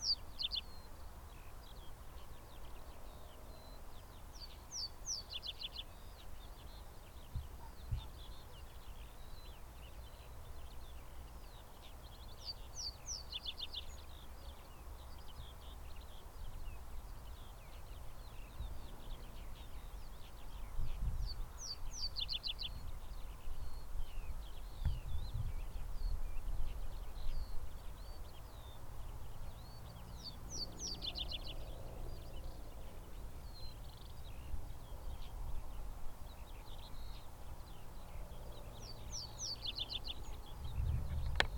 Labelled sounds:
Common Reed Bunting (Emberiza schoeniclus)